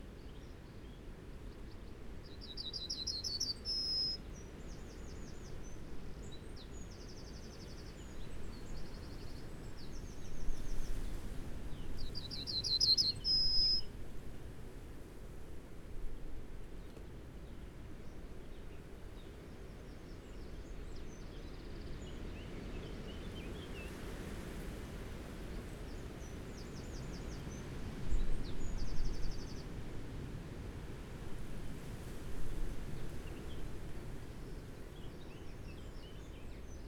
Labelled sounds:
Yellowhammer (Emberiza citrinella)
- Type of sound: song
- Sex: male
- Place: Ryedale District (near West Heslerton), North Yorkshire, England, United Kingdom
- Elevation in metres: 170
- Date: 2015-05-28 06:27